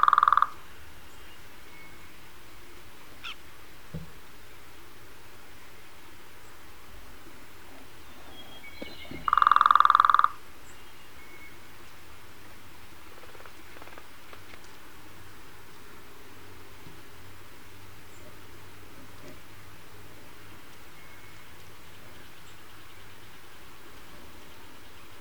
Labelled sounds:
Nuttall's Woodpecker (Dryobates nuttallii)